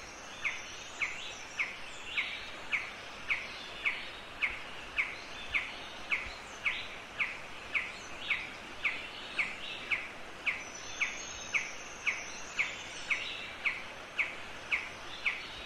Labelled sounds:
Rufous-vented Tapaculo (Scytalopus femoralis)
- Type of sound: song